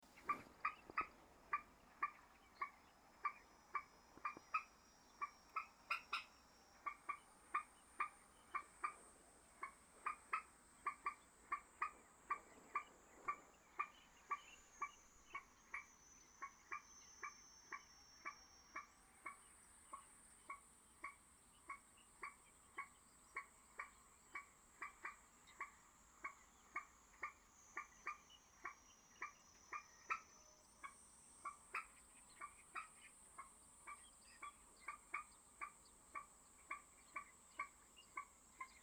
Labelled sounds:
Common Moorhen (Gallinula chloropus)
- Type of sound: call
- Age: adult
- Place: Shanghai, Shanghai, China
- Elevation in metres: 0
- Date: 2023-07-23 07:54